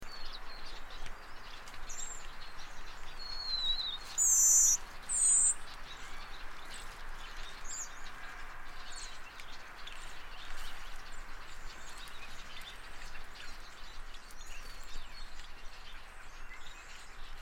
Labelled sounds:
Spotted Towhee (Pipilo maculatus)
- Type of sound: call
- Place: Swan Lake, Victoria, Vancouver Island, BC, Canada
- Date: 2012-10-11 18:00
- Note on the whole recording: 4 SPTO in close proximity giving periodic chases, high seeps given while perched and during chases Recorded on a Marantz PMD661 recorder using a Sennheiser ME66 microphone